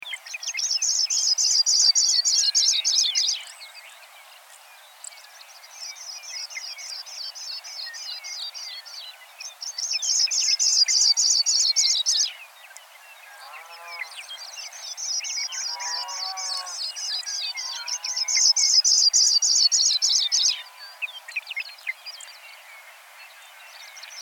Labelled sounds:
Sprague's Pipit (Anthus spragueii)
- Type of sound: song
- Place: Grand River National Grasslands, Perkins Co., South Dakota, United States
- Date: 2007-06-16 07:20
- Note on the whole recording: song given during it's remarkable display flight